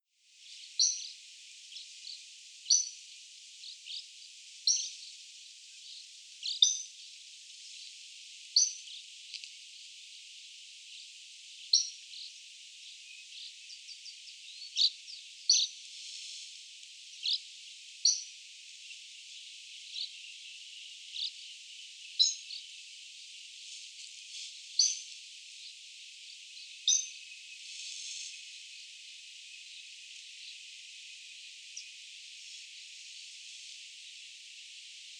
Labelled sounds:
Plumbeous Rail (Pardirallus sanguinolentus)
- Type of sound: begging call
- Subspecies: landbecki
- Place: Tranque La Cadellada, Batuco, Región Metropolitana, Chile
- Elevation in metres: 500
- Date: 2017-07-16 19:00